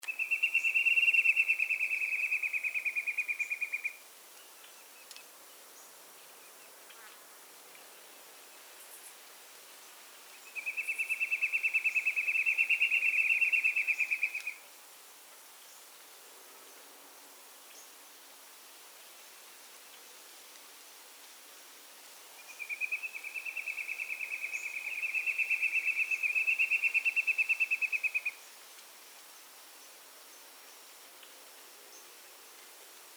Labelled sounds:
Western Fire-eye (Pyriglena maura)
- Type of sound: song
- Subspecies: hellmayri
- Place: Jardin Botanico Santa Cruz, Bolivia
- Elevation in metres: 400
- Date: 2007-07-02 17:00
- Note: Natural songs from a trio, probably involving the same birds as in XC155510, in understory of deciduous Chiquitano woodland. Two males and a female were seen (after playback of this recording)